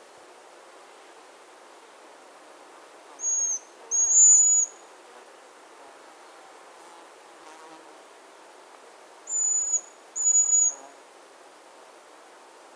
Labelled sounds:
Eurasian Pygmy Owl (Glaucidium passerinum)
- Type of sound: call